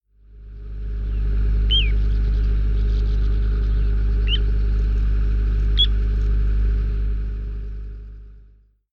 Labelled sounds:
Little Ringed Plover (Charadrius dubius)
- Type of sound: call
- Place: Ireland (near Bog and Warren), Wexford, County Wexford, Ireland
- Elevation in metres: 0
- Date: 2021-04-29 18:00
- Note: Generator running in background, pumping water